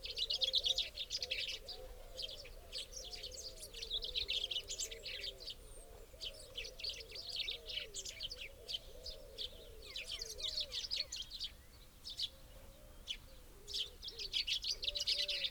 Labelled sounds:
Eurasian Tree Sparrow (Passer montanus)
- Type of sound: call